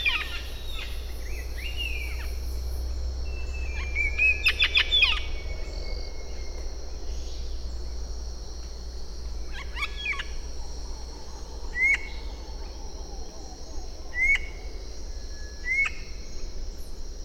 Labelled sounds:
Red-fan Parrot (Deroptyus accipitrinus)